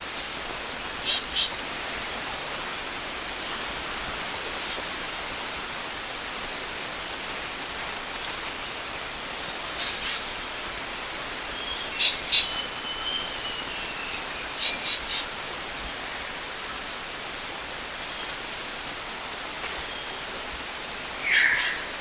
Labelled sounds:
Black-necklaced Honeyeater (Lichmera notabilis)
- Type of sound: song
- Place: Wetar Island, Indonesia
- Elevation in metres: 190
- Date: 2014-10-12 15:30